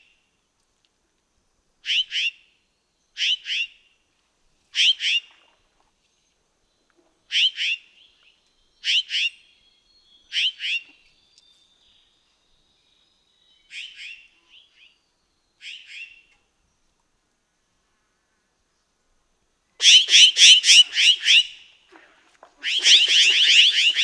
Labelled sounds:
Transvolcanic Jay (Aphelocoma ultramarina)
- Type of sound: call